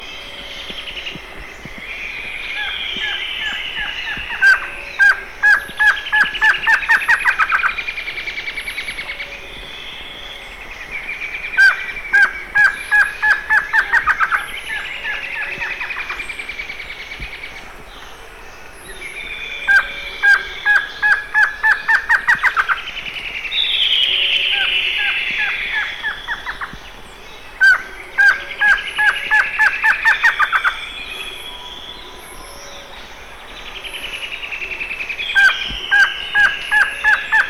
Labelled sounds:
Northern Slaty Antshrike (Thamnophilus punctatus)
- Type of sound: song
- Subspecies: punctatus
- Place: Lower Rio Caura area, Bolivar, Venezuela
- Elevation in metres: 50
- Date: 1997-03-24 07:00
- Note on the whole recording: ID certainty 100%. (Archiv. tape 56 side B track 24 seq. A)